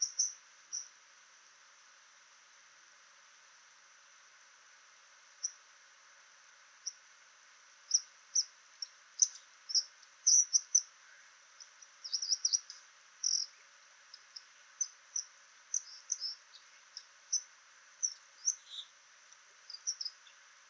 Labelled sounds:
White-throated Dipper (Cinclus cinclus)